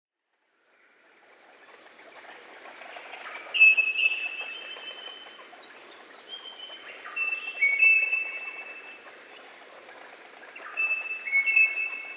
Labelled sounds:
Crimson Rosella (Platycercus elegans)
- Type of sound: song
- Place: Mummel Gulf National Park, New South Wales, Australia
- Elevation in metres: 1200
- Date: 2020-06-25 07:00